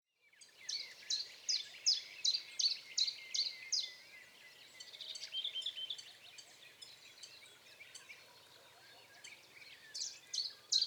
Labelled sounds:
Common Chiffchaff (Phylloscopus collybita)
- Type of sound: song
- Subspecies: menzbieri
- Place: Darkesh, Maneh Va Samalqan, North Khorasan Province, Iran
- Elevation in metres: 1400
- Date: 2022-04-30 05:55